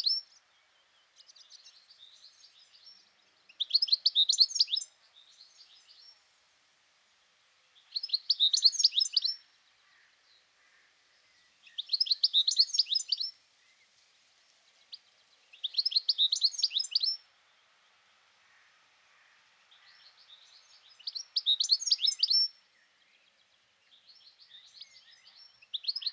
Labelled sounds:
European Goldfinch (Carduelis carduelis)
- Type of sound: duet